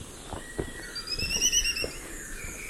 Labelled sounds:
Schlegel's Asity (Philepitta schlegeli)
- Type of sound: call
- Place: Tsingy de Bemaraha, Madagascar
- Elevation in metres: 340
- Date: 2017-11-02 09:30